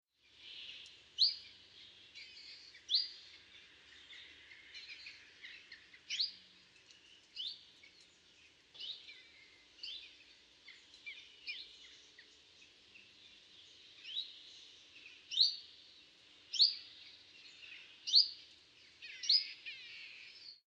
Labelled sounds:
Common Chiffchaff (Phylloscopus collybita)
- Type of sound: call
- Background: (Achtergrond: Kauw)
- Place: Heist, West-Vlaanderen, Belgium
- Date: 2007-10-07 08:20